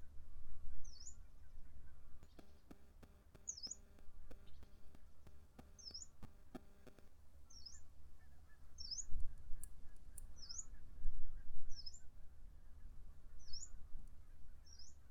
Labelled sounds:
Yellow-browed Warbler (Phylloscopus inornatus)
- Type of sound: call